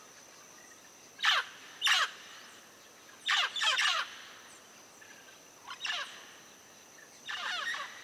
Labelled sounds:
Southern Mealy Amazon (Amazona farinosa)
- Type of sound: call
- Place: Senador Guiomard, Rio Branco, State of Acre, Ramal do Japones, Margem direita do rio Acre, Brazil
- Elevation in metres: 200
- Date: 2015-09-07 07:00